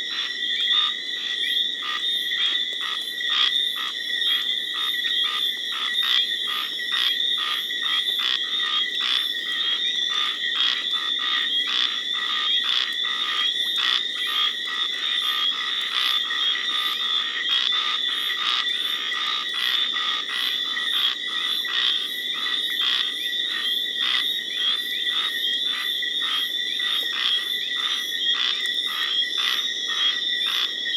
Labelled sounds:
Common Snouted Treefrog (Scinax ruber)
- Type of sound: advertisement call